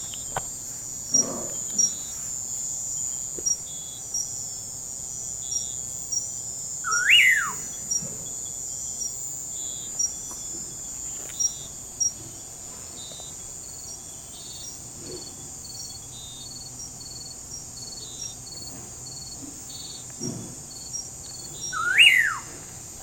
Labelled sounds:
Pauraque (Nyctidromus albicollis)
- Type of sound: call
- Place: La Selva biological station, Heredia, Costa Rica
- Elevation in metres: 50
- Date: 2018-03-12 19:00